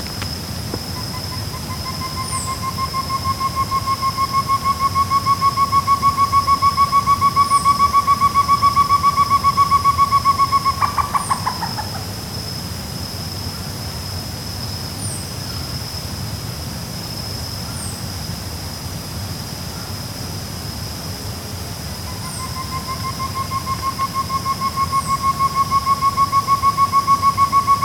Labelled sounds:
Short-tailed Antthrush (Chamaeza campanisona)
- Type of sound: song